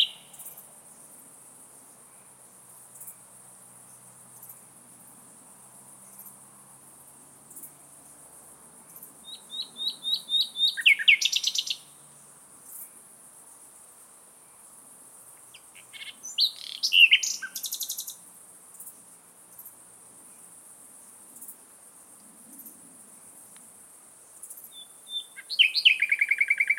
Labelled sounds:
Common Nightingale (Luscinia megarhynchos)
- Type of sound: song